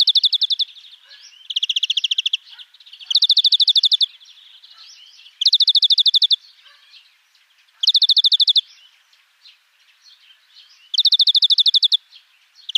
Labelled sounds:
European Greenfinch (Chloris chloris)
- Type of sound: song